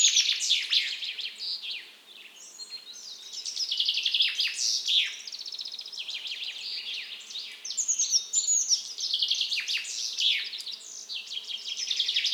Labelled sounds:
Common Chaffinch (Fringilla coelebs)
- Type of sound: song